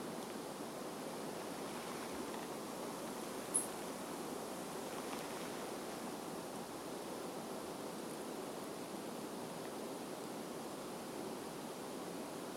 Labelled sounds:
Rifleman (Acanthisitta chloris)
- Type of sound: call
- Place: Mount Cook National Park, Mackenzie District, Canterbury, New Zealand
- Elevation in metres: 800
- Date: 2018-07-11 16:30